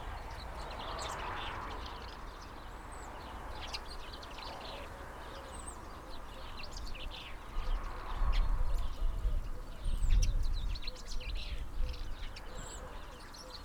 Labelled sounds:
Common Chaffinch (Fringilla coelebs)